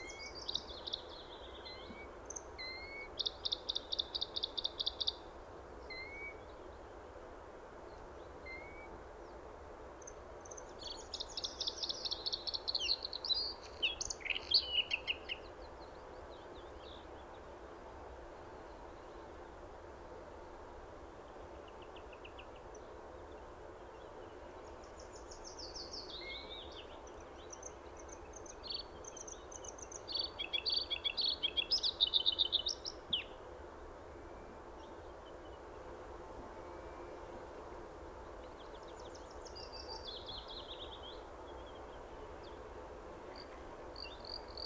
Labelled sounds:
Bluethroat (Luscinia svecica)
- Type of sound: song